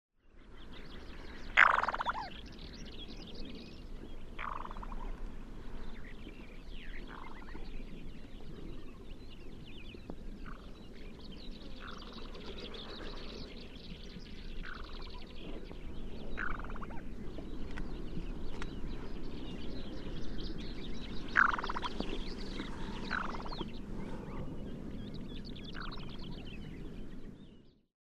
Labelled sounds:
Black-bellied Sandgrouse (Pterocles orientalis)
- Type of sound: call
- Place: Taukum desert, Kazakhstan
- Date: 2023-05-26 07:00